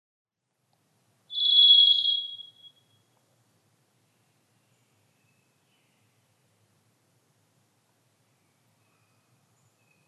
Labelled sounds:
Varied Thrush (Ixoreus naevius)
- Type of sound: song
- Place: Heart O'The Hills, WA, United States
- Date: 2012-07-18 19:00
- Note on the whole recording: Same bird as on XC107833